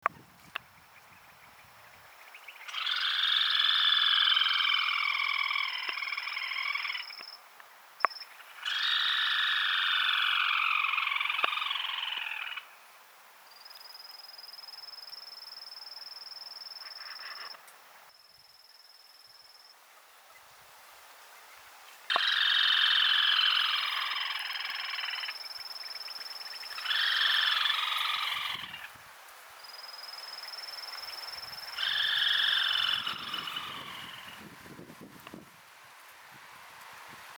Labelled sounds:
Rufous-sided Crake (Laterallus melanophaius)
- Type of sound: song
- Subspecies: melanophaius
- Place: Metán, Salta, Argentina
- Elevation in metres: 360
- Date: 2017-09-18 17:30